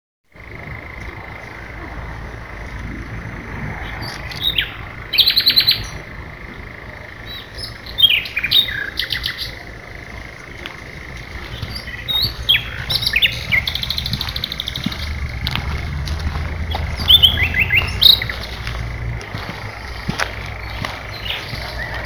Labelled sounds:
European Nightjar (Caprimulgus europaeus)
- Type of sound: song
- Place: Grado (near Grado Pineta), Provincia di Gorizia, Friuli-Venezia Giulia, Italy
- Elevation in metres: 0
- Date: 2018-06-23 21:30